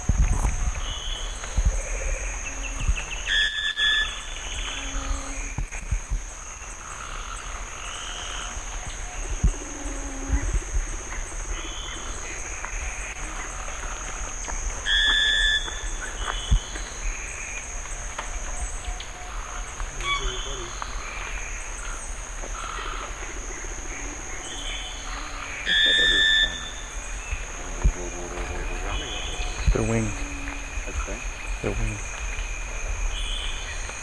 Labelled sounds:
Black-headed Parrot (Pionites melanocephalus)
- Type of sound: song
- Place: Rio Grande, Sierra de Imataca, Bolivar, Venezuela
- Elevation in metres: 320
- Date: 1994-07-16
- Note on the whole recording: Wing whirring, similar to dove cooing, also audible